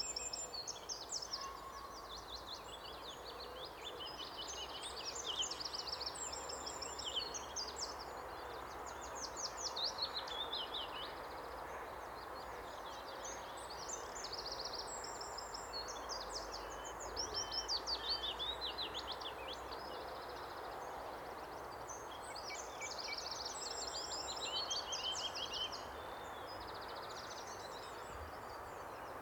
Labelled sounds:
Eurasian Wren (Troglodytes troglodytes)